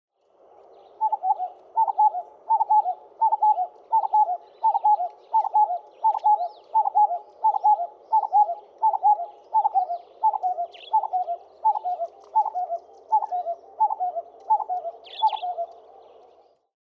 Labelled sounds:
Vinaceous Dove (Streptopelia vinacea)
- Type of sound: song
- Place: Gibe gorge area, Ethiopia
- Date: 2015-12-20 8:00